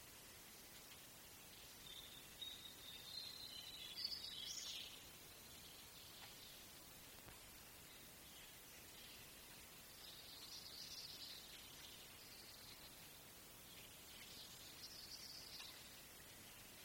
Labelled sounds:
Lesser Shortwing (Brachypteryx leucophris)
- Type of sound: song
- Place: Mount Kerinci, West Sumatra, Sumatra, Indonesia
- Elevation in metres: 2100
- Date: 2015-02-25 08:00